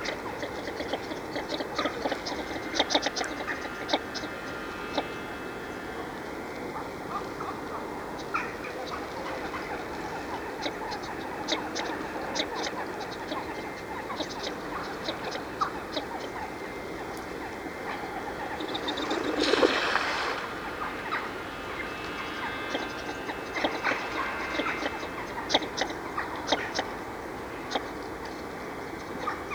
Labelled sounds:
Northern Shoveler (Spatula clypeata)